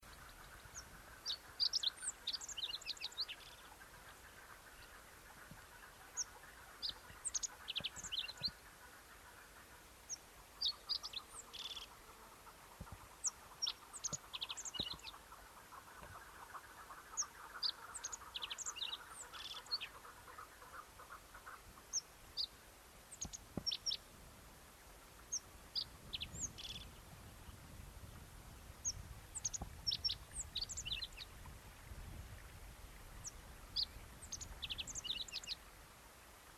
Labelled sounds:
Rock Bunting (Emberiza cia)
- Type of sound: song
- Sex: male
- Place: North Khorasan Province, Iran
- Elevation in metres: 1400
- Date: 2019-04-24 11:30